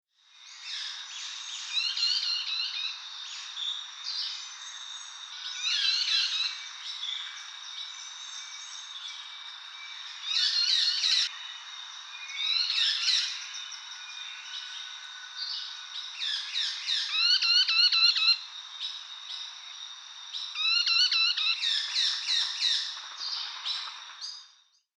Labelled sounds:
Tawny-crowned Greenlet (Tunchiornis ochraceiceps)
- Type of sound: call
- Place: Las Heliconias Lodge, Alajuela, Costa Rica
- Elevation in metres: 800
- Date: 2010-03-26 06:05
- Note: (Background: Olive Tanager)